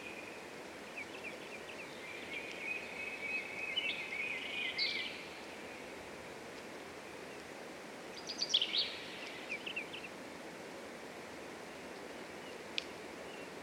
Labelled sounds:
Whinchat (Saxicola rubetra)
- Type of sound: song